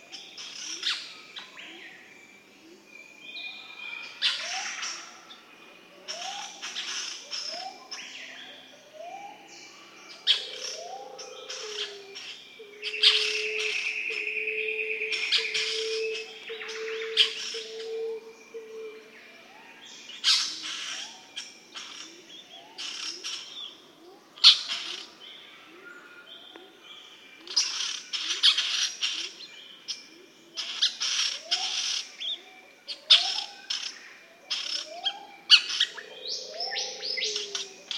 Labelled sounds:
Tooth-billed Bowerbird (Scenopoeetes dentirostris)
- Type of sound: call